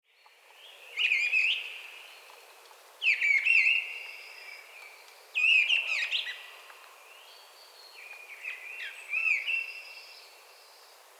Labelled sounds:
Mistle Thrush (Turdus viscivorus)
- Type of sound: song
- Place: Naturpark Stromberg-Heuchelberg, Baden-Württemberg, Germany
- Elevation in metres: 380
- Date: 2015-02-22
- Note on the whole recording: Perched on top of Larch tree. Noon in mixed forest. Same spot and probably same bird as XC214856, now a bit closer and about 1,5 hours later